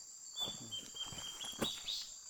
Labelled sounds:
Guianan Warbling Antbird (Hypocnemis cantator)
- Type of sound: song
- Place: Close to Ramal do Pau Rosa, Manaus, Amazonas, Brazil
- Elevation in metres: 100
- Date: 2020-12-23 07:00